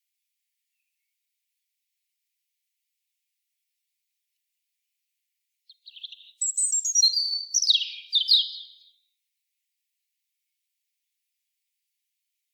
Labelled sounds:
European Robin (Erithacus rubecula)
- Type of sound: song